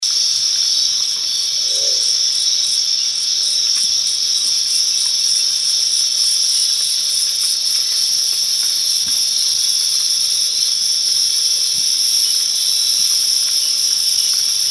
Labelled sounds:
Crested Owl (Lophostrix cristata)
- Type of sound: song
- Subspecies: wedeli
- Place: Pichincha: 3 km NW Los Bancos, Ecuador
- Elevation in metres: 1060
- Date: 1993-08-27 19:30